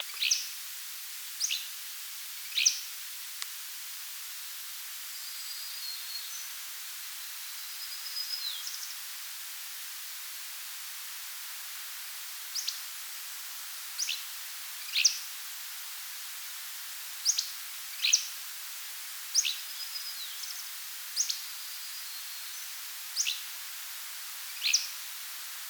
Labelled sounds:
Hammond's Flycatcher (Empidonax hammondii)
- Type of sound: song
- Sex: male
- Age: adult
- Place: Bear Springs, Wasco County, Oregon, United States
- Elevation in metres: 950
- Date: 2020-06-11 12:54